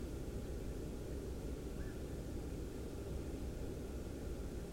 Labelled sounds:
Black-crowned Night Heron (Nycticorax nycticorax)
- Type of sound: nocturnal flight call
- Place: Avignon, Vaucluse, Provence-Alpes-Côte d'Azur, France
- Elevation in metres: 20
- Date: 2020-04-11 02:04